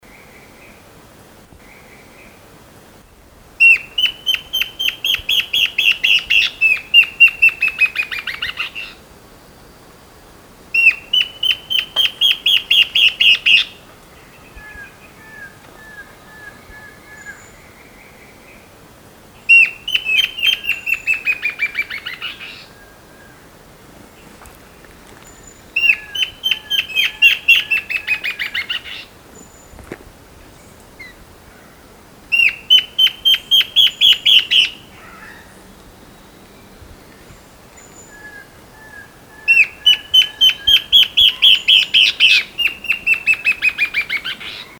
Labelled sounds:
Rondonia Warbling Antbird (Hypocnemis ochrogyna)
- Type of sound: song
- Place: São José do Rio Claro, Mato Grosso, Brazil
- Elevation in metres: 300
- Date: 2018-09-25 10:00